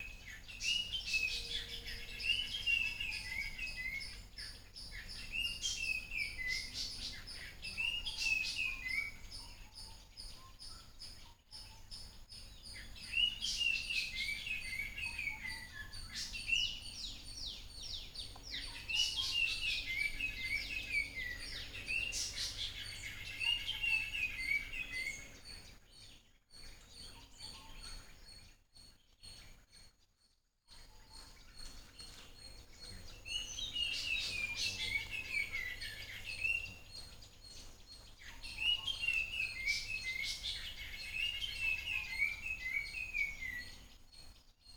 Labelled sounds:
Puff-throated Babbler (Pellorneum ruficeps)
- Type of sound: duet, song
- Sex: female, male
- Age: adult
- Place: Chittoor, Andhra Pradesh, India
- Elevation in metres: 160
- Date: 2020-10-25 08:00